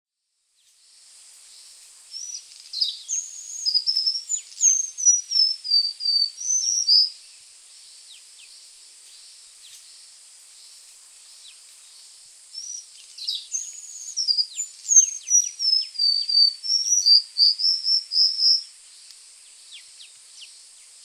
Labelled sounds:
White-gorgeted Flycatcher (Anthipes monileger)
- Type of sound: song
- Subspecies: leucops
- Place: Tambon Ban Luang, Amphoe Chom Thong, Chang Wat Chiang Mai, Thailand
- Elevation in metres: 1600
- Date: 2016-02-22 14:00